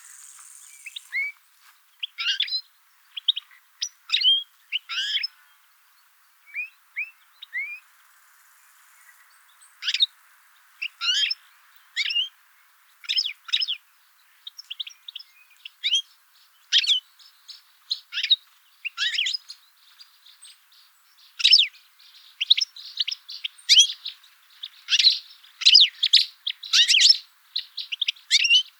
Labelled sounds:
European Goldfinch (Carduelis carduelis)
- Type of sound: song
- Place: Stribugliano, Grosseto, Tuscany, Italy
- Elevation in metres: 1000
- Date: 2012-11-08 11:00